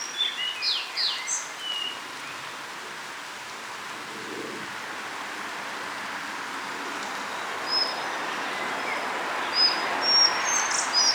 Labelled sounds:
Collared Flycatcher (Ficedula albicollis)
- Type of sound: song